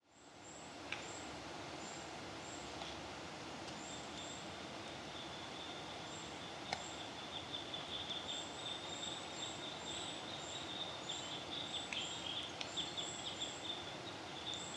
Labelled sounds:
Parrot Crossbill (Loxia pytyopsittacus)
- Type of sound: flight call
- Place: Forsbacka, Vindeln Municipality, Västerbottens län, Sweden
- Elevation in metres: 220
- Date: 2023-08-14 08:00
- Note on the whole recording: SNR 33dB (ISO/ITU). Call type N21